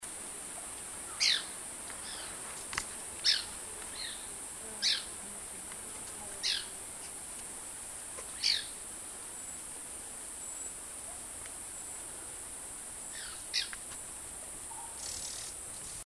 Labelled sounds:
White-bearded Manakin (Manacus manacus)
- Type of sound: call, song, subsong
- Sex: male
- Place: Granja La Cruzada, Colombia
- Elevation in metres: 200
- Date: 2020-12-10 09:30